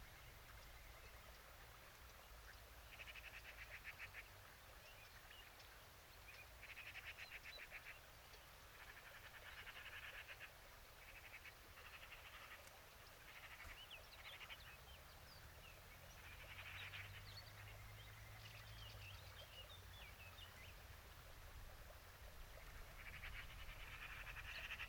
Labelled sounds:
Eurasian Blackcap (Sylvia atricapilla)
- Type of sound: song